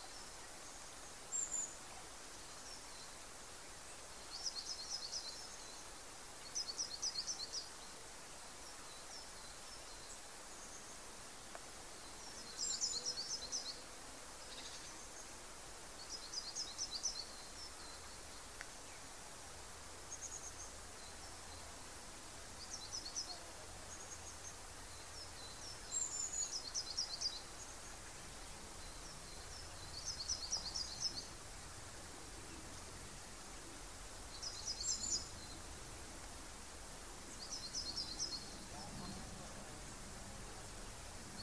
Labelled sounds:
Coal Tit (Periparus ater)